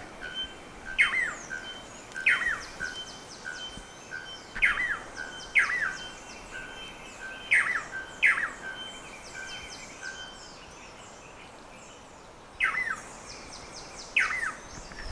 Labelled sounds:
Blue Manakin (Chiroxiphia caudata)
- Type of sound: song